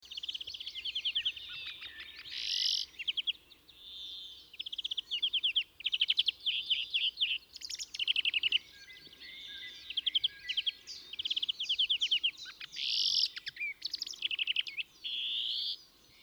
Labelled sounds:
European Greenfinch (Chloris chloris)
- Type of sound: song
- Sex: male
- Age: adult
- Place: Stange, Hedmark, Norway
- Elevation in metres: 150
- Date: 2020-05-02 15:30